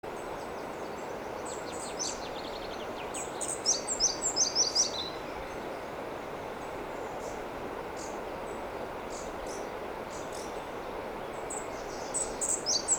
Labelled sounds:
Red-breasted Flycatcher (Ficedula parva)
- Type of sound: song
- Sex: male
- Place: Sym, Astara, Azerbaijan
- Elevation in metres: 500
- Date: 2019-04-17 08:30